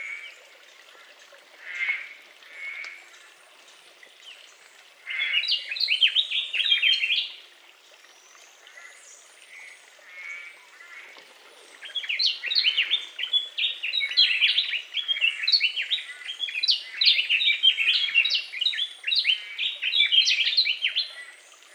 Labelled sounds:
Grey-breasted Wood Wren (Henicorhina leucophrys)
- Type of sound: song